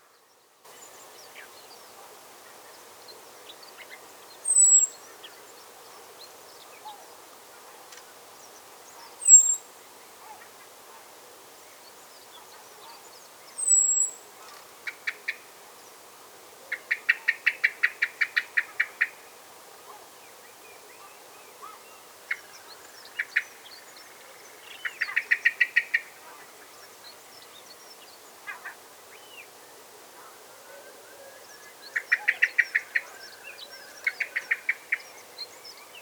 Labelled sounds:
Common Blackbird (Turdus merula)